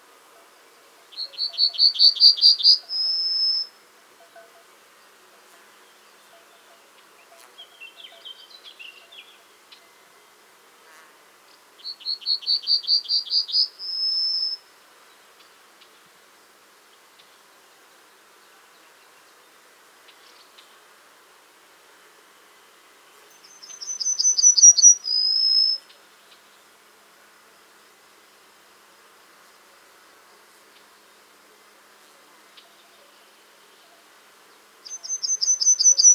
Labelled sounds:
Yellowhammer (Emberiza citrinella)
- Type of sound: song